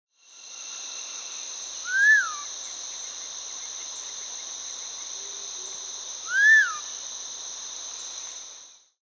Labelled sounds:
White-bellied Drongo (Dicrurus caerulescens)
- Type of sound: call
- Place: Kudawa area, Sri Lanka
- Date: 2016-03-31 8:00